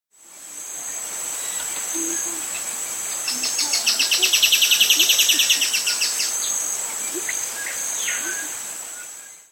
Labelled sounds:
Chestnut-rumped Woodcreeper (Xiphorhynchus pardalotus)
- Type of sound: call
- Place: Roura, Montagne des Chevaux, French Guiana
- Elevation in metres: 110
- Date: 2019-11-01 17:00
- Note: Bird heard on the edge of fragmented forest, in the low strata of an isolated grove. Sandy soils